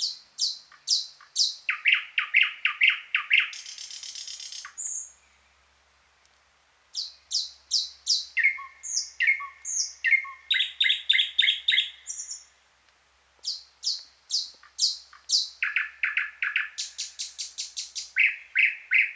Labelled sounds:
Thrush Nightingale (Luscinia luscinia)
- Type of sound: song